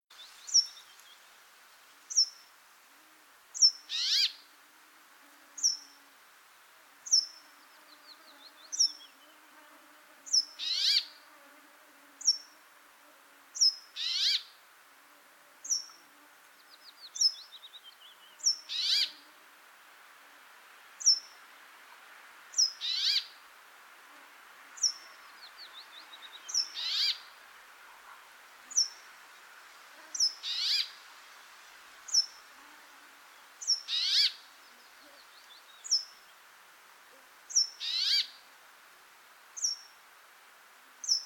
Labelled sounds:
Brambling (Fringilla montifringilla)
- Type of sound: alarm call, call
- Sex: male
- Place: Gridino, Kemsky District, Kareliya Republits, Russian Federation
- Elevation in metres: 20
- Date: 2019-07-07 16:40